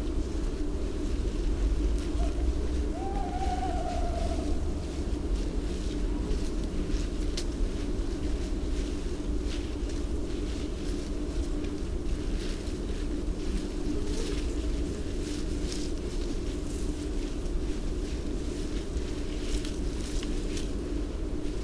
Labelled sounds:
Tawny Owl (Strix aluco)
- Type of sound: song